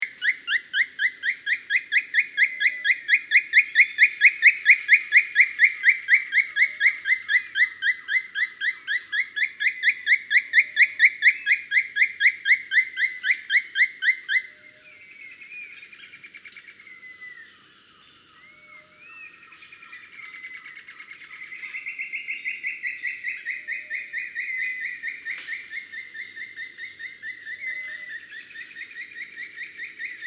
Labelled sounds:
Buff-throated Woodcreeper (Xiphorhynchus guttatus)
- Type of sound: song, excited song
- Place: AM Suriname Peperpot, Commewijne
- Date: 2007-03-14